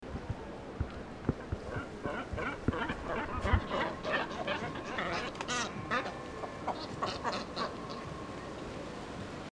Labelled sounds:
Great Cormorant (Phalacrocorax carbo)
- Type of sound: call
- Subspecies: sinensis
- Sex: female, male
- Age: adult
- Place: Sheyakhah Oula, Aswan 1, Aswan Governorate, Egypt
- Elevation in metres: 90
- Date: 2022-01-20 08:30